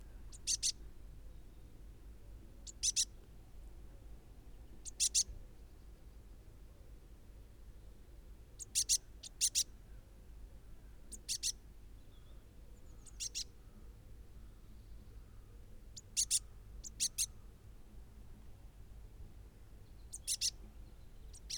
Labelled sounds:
Eurasian Blue Tit (Cyanistes caeruleus)
- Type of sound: call
- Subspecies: obscurus
- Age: adult
- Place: Ryedale District, (near Helperthorpe), North Yorkshire, England, United Kingdom
- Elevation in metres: 80
- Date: 2021-01-24 08:44